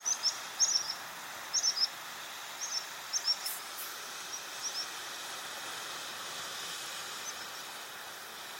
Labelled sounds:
Common Sandpiper (Actitis hypoleucos)
- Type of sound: alarm call, flight call
- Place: Litoral de Moledo, Caminha, Viana do Castelo, Portugal
- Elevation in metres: 10
- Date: 2021-09-19 09:47